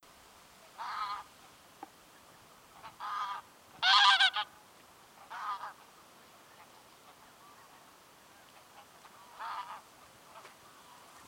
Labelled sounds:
Greylag Goose (Anser anser)
- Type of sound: call
- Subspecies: anser
- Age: adult
- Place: Oudewater, Lopik, Utrecht, Netherlands
- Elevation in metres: 0
- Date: 2019-09-28 10:30
- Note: Reaction from an adult on the ground to a calling adult (most likely the partner) which was flying towards it. Comparable with greeting